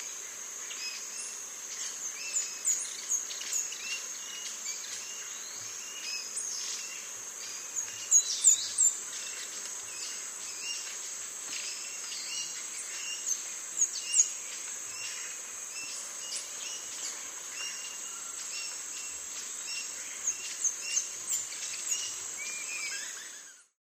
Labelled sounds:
Speckled Spinetail (Cranioleuca gutturata)